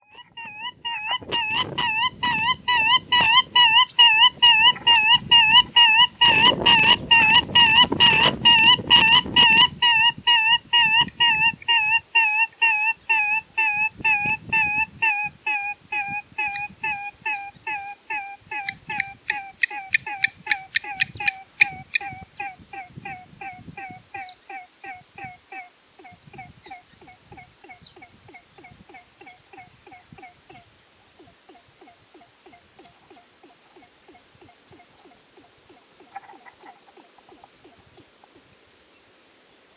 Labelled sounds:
Red-chested Flufftail (Sarothrura rufa)
- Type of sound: call
- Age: adult
- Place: City of Matlosana (near Klerksdorp), Southern DC, North West, South Africa
- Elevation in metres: 1400
- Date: 2021-05-02 15:30
- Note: Bird calling from long grass in recently formed wetland area